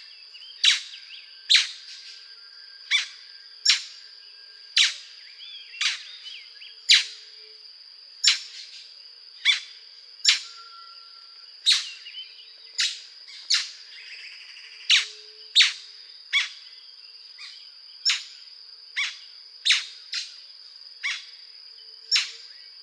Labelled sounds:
Black-headed Saltator (Saltator atriceps)
- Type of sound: call